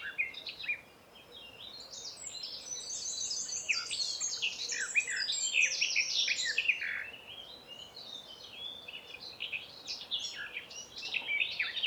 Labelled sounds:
Garden Warbler (Sylvia borin)
- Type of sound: song